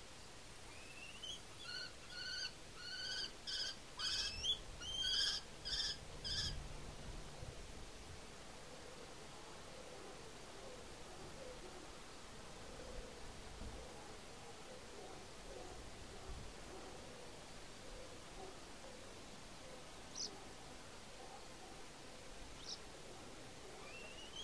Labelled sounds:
Common Kestrel (Falco tinnunculus)
- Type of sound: call